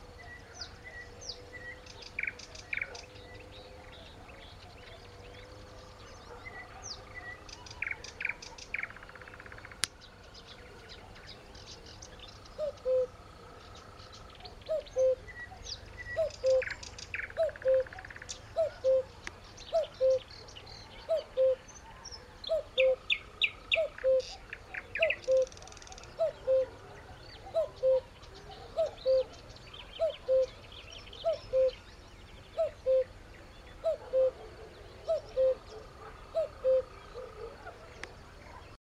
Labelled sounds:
Common Cuckoo (Cuculus canorus)
- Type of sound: song